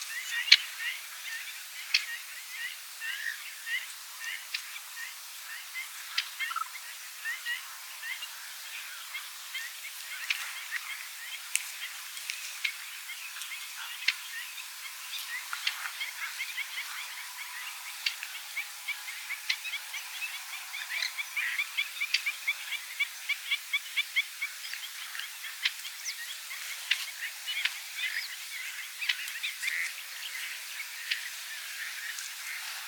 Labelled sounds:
Eurasian Reed Warbler (Acrocephalus scirpaceus)
- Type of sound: alarm call, clicking call
- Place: Vauvert, Gard, Languedoc-Roussillon, France
- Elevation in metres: 0
- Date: 2017-04-07 06:00